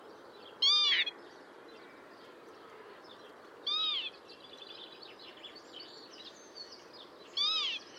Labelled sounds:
Northern Lapwing (Vanellus vanellus)
- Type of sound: call
- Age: adult
- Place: Zone d'immersion de Willemeau, Tournai, Hainaut, Wallonie, Belgium
- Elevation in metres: 40
- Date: 2021-06-10 07:12